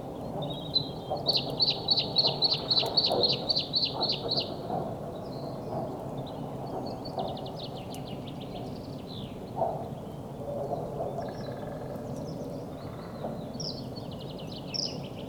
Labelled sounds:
Bluethroat (Luscinia svecica)
- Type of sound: song